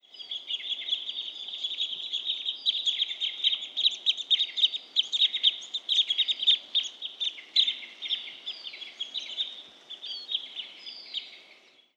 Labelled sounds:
Parrot Crossbill (Loxia pytyopsittacus)
- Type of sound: call, flight call
- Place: Styggrubba, Vilhelmina Municipality, Västerbottens län, Sweden
- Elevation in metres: 550
- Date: 2022-06-09 10:00